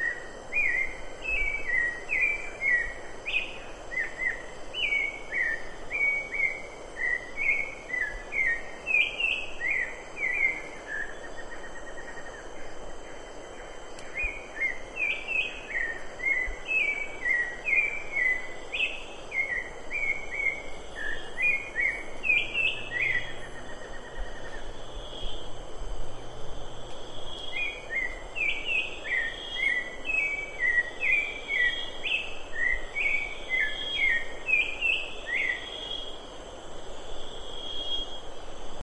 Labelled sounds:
Cocoa Thrush (Turdus fumigatus)
- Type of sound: song